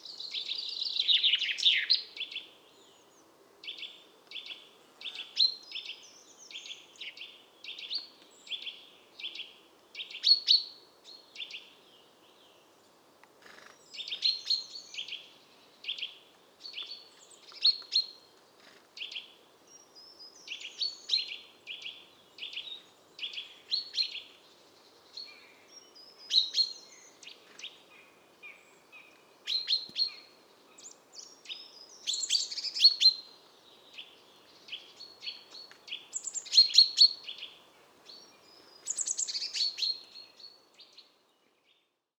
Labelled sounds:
Common Chaffinch (Fringilla coelebs)
- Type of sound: song